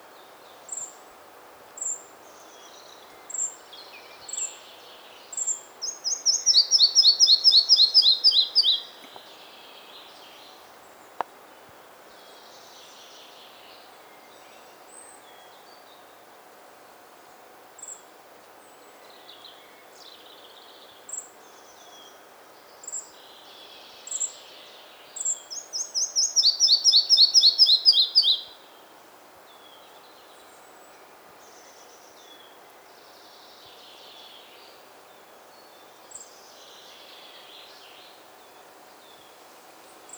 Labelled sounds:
Red-breasted Flycatcher (Ficedula parva)
- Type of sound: call, song
- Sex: male
- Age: adult
- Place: Wandelroute vlinderdas (near Ede), Ede, Gelderland, Netherlands
- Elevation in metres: 30
- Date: 2023-06-14 13:15
- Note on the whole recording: Soft call immediately followed by song